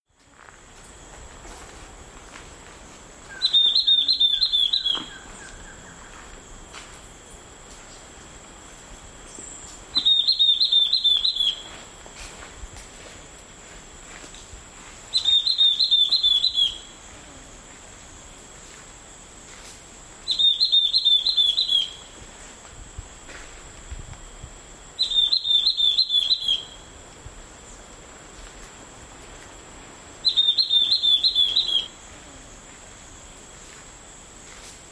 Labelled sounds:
Ferruginous-backed Antbird (Myrmoderus ferrugineus)
- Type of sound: song
- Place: Rio Grande forest reserve, Bolívar, Venezuela
- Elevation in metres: 160
- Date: 2010-09-15 00:00